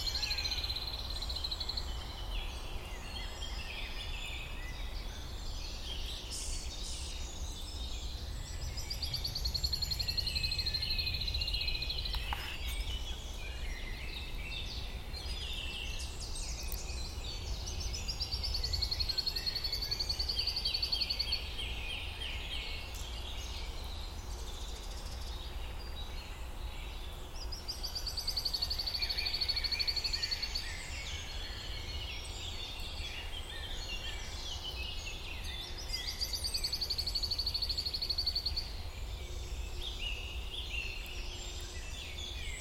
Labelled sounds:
Common Chaffinch (Fringilla coelebs)